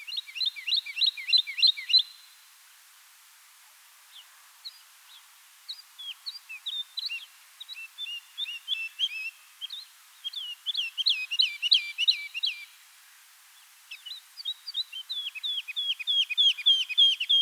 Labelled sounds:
Woodlark (Lullula arborea)
- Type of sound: song